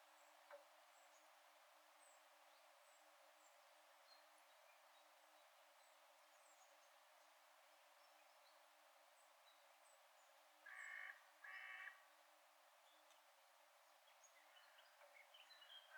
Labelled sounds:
Common Chiffchaff (Phylloscopus collybita)